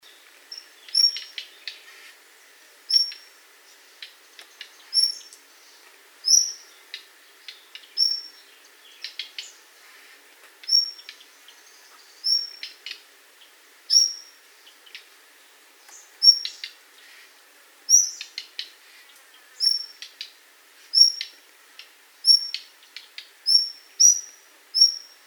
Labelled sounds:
Indian Blue Robin (Larvivora brunnea)
- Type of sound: call
- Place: Gudi, Salcet, India
- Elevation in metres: 10
- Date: 2020-10-15 10:00